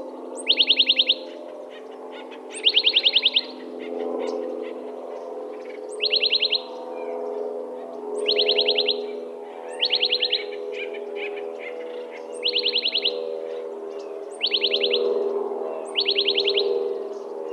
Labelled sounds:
Oak Titmouse (Baeolophus inornatus)
- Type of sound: song